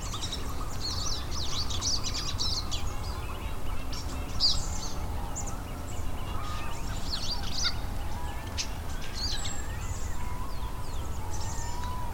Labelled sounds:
Pine Siskin (Spinus pinus)